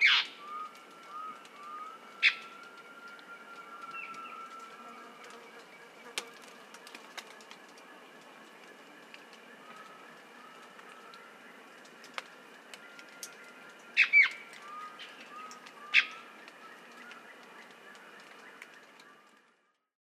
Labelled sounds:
Rondonia Warbling Antbird (Hypocnemis ochrogyna)
- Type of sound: song